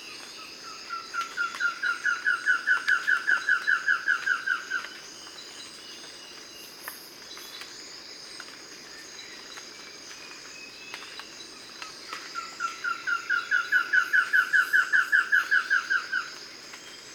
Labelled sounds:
Buff-throated Woodcreeper (Xiphorhynchus guttatus)